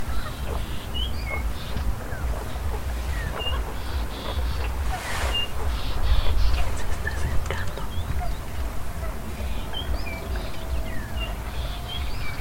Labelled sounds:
Apolinar's Wren (Cistothorus apolinari)
- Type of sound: song
- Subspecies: apolinari
- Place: Sector La Custodia - Daitó, Lago de Tota (5.508, -72.912) - Aquitania, Boyacá, Colombia
- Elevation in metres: 3015
- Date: 2020-01-26 11:00